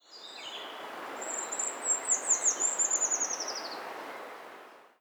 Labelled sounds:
Eurasian Treecreeper (Certhia familiaris)
- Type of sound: song
- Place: Arnac, Cantal, Auvergne-Rhône-Alpes, France
- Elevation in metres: 550
- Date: 2019-05-31 12:50